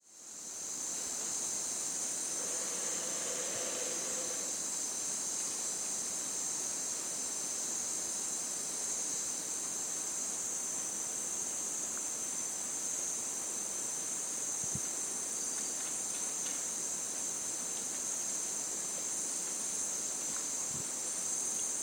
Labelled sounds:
Greater Yellow-headed Vulture (Cathartes melambrotus)
- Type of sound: call
- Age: adult
- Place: Porto Alegre camp -- Biological Dynamics of Forest Fragments Project, Brazil
- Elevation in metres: 120
- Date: 2018-07-05 14:19